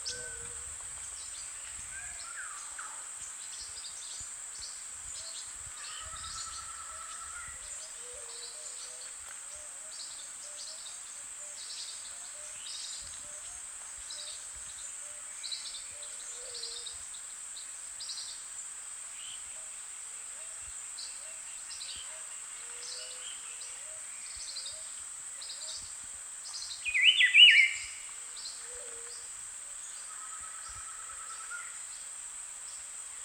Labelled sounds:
Rufous-browed Peppershrike (Cyclarhis gujanensis)
- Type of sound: song